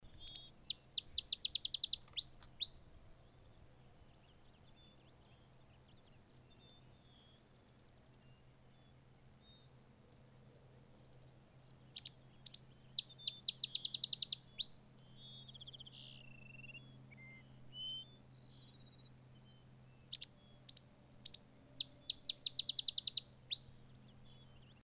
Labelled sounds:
Botteri's Sparrow (Peucaea botterii)
- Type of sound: flight song, song
- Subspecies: arizonae
- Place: San Bernardino National Wildlife Refuge, Cochise County, Arizona, United States
- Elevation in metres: 1100
- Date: 2011-08-13 06:34
- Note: first song in flight, perhaps a fragment, the next two from a perch; I haven't gotten labeling quite right, but only one individual involved in three cuts around 6:30 to 6:40 a.m. (bird at 6:36 called 2nd should have been 3rd; this is 2nd)